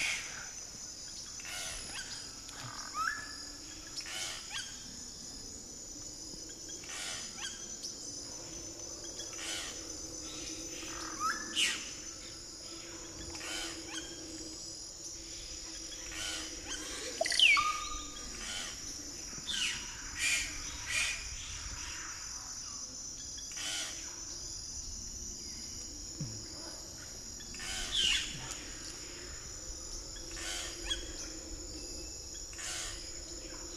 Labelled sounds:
Yellow-rumped Cacique (Cacicus cela)
- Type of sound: call